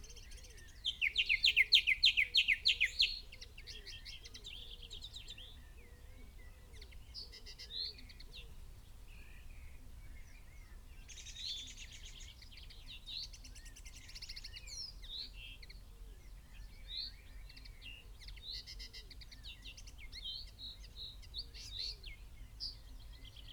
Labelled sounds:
Song Thrush (Turdus philomelos)
- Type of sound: song